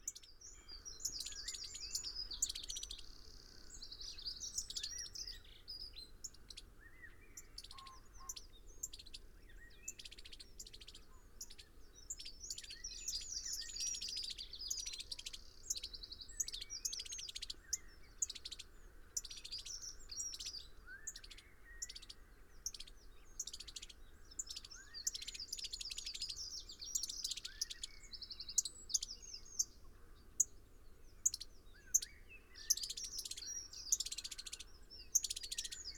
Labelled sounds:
Yellowhammer (Emberiza citrinella)
- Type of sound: call
- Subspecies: citrinella
- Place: Ryedale District, (near Helperthorpe), North Yorkshire, England, United Kingdom
- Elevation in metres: 80
- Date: 2019-03-24 05:30